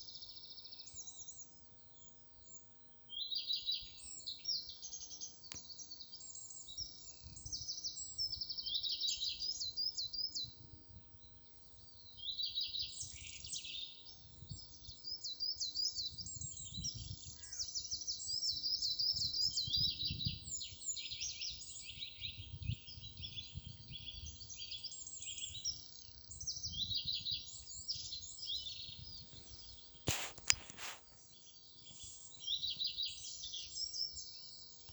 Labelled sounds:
Common Redstart (Phoenicurus phoenicurus)
- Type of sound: song